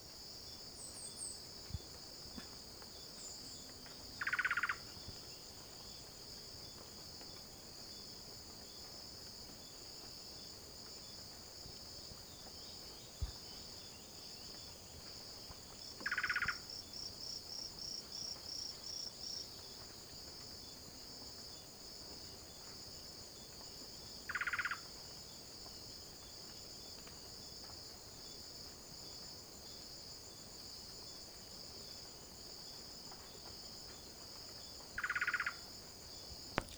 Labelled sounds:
Bay Wren (Cantorchilus nigricapillus)
- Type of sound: song